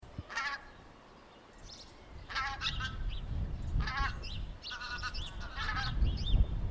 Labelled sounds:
Pink-footed Goose (Anser brachyrhynchus)
- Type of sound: call
- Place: North Norfolk District (near Wells-next-the-Sea), Norfolk, England, United Kingdom
- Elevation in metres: 20
- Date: 2013-10-19 06:30